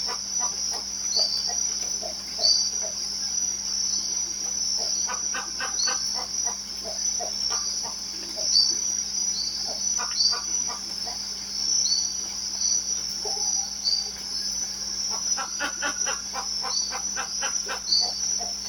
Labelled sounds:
Boat-billed Heron (Cochlearius cochlearius)
- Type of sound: song